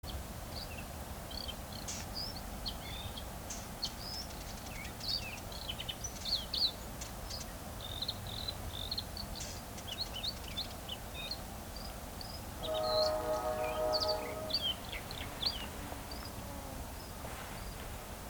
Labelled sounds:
Rufous-tailed Scrub Robin (Cercotrichas galactotes)
- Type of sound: song
- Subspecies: familiaris
- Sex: male
- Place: Shieli District, Kyzylorda Province, Kazakhstan
- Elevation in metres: 140
- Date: 2014-05-02 07:30